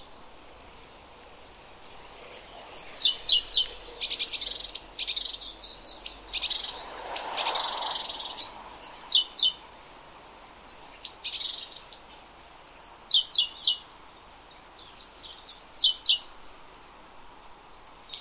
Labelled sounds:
Great Tit (Parus major)
- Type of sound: call